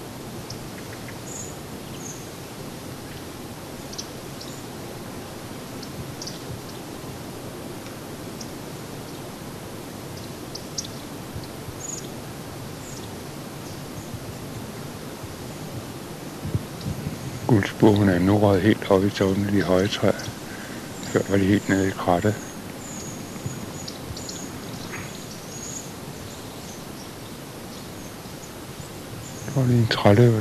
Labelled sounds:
European Robin (Erithacus rubecula)
- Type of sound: call